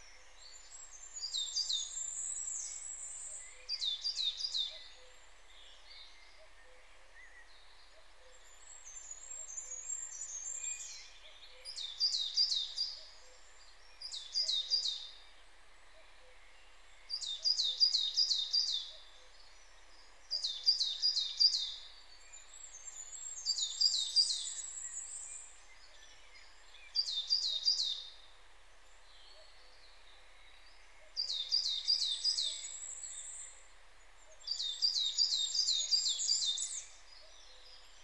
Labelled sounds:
Coal Tit (Periparus ater)